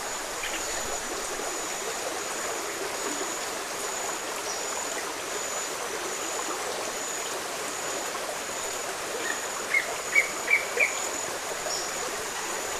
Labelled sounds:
Black Antbird (Cercomacroides serva)
- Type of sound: song